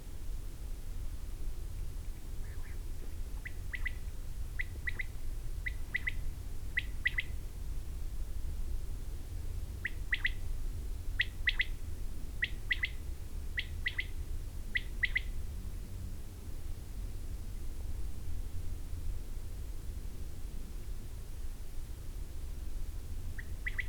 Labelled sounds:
Common Quail (Coturnix coturnix)
- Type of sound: song
- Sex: male
- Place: Ryedale District (near Helperthorpe), North Yorkshire, England, United Kingdom
- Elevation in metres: 80
- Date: 2011-06-25 22:31